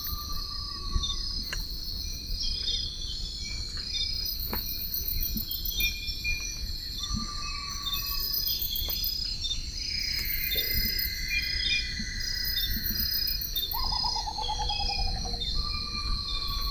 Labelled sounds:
Rufous Potoo (Nyctibius bracteatus)
- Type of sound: song